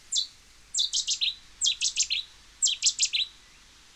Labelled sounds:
Cetti's Warbler (Cettia cetti)
- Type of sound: song
- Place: Observatoire de la Réserve Naturelle de l'Estuaire de la Seine (near Gonfreville-l'Orcher), Seine-Maritime, Normandie, France
- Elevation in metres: 10
- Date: 2020-06-06 16:32
- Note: Tascam DR05 - Dodotronic AOM5024L parabole. One song